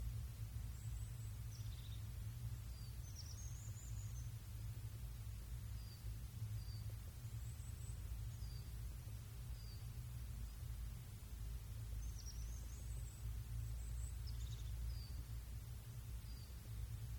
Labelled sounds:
Coal Tit (Periparus ater)
- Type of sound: call
- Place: Uelzen (near Eimke), Niedersachsen, Germany
- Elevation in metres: 100
- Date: 2021-09-04 07:55